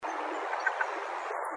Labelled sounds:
Yellow-legged Gull (Larus michahellis)
- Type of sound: call
- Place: Vitória, Porto District, Porto, Portugal
- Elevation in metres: 80
- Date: 2018-03-10 11:00